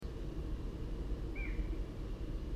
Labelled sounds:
Little Bittern (Ixobrychus minutus)
- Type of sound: nocturnal flight call
- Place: Berlin, Germany
- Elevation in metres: 40
- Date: 2021-08-14 01:00